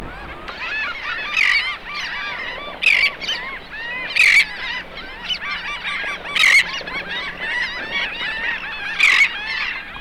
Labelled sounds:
Royal Tern (Thalasseus maximus)
- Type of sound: call
- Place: Bolivar Flats, TX, United States
- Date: 1999-04-08 07:00
- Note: ID certainty 100%. (Archiv. tape 74 side A track 40 seq. A)